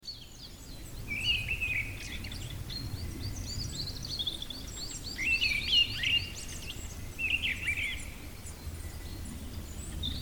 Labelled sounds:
Mistle Thrush (Turdus viscivorus)
- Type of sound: song
- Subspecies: viscivorus
- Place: Haut-Jura, Ain, France
- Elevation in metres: 1300
- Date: 2011-05-08 06:15